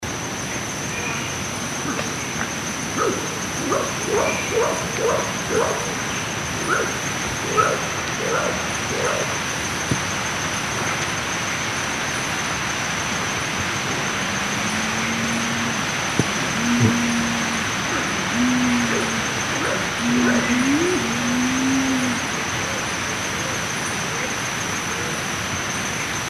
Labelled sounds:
Red-knobbed Imperial Pigeon (Ducula rubricera)
- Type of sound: call, song
- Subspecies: rufigula
- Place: mid Baranaigasi Ridge, Makira, Solomon Islands
- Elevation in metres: 550
- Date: 2006-12-04 12:15
- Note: Not seen. Tape ref. A 268-272